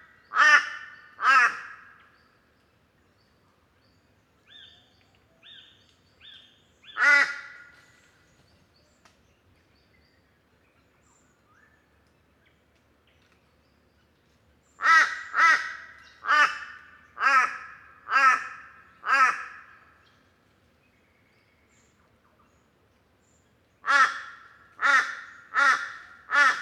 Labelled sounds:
Torresian Crow (Corvus orru)
- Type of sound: call